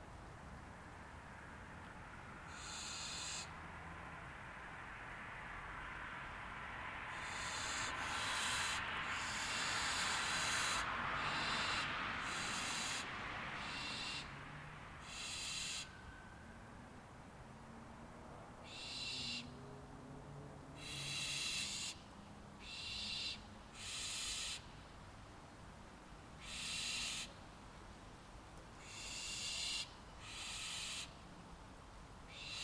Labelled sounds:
Western Barn Owl (Tyto alba)